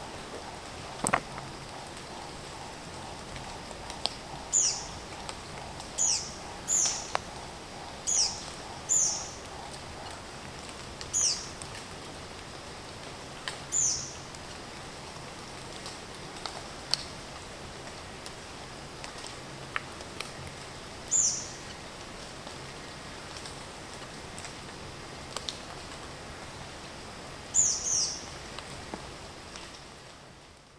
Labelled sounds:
Yellow-breasted Warbler (Phylloscopus montis)
- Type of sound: call